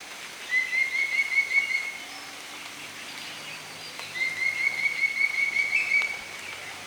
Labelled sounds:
Changeable Hawk-Eagle (Nisaetus cirrhatus)
- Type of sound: call
- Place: Kalawana, Ratnapura, Sabaragamuwa Province, Sri Lanka
- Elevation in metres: 300
- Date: 2015-01-25 16:30